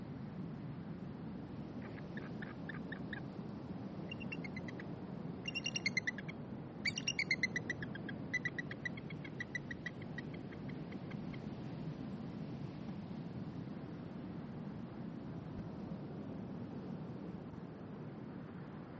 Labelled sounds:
Bald Eagle (Haliaeetus leucocephalus)
- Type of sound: call
- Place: Katmai Bay, Alaska, United States
- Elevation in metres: 1
- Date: 2016-08-19
- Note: Site was located on the protected portion of the Katmai Bay beach, set about 100 - 200 meters back from the surf zone where the transition from loose sand to vegetation begins. Fully-vegetated dunes are found about 0.8 km northwest ? these forming a low barrier between the site and the Katmai River, beyond. Viereck Class III.A.I.a Dry Graminoid Herbaceous Elymus